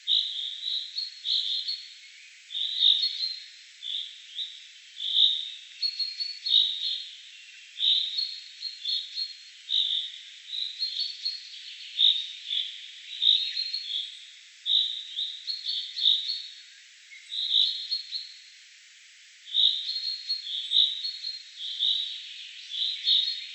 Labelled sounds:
Common Chaffinch (Fringilla coelebs)